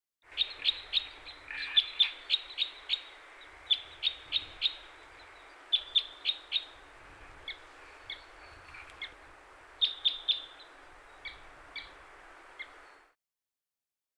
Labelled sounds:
Red Crossbill (Loxia curvirostra)
- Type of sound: call, flight call, song
- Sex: male
- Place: Gmina Lipowiec Kościelny, mławski, mazowieckie, Poland
- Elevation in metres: 180
- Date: 2014-02-25 10:00
- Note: Immature male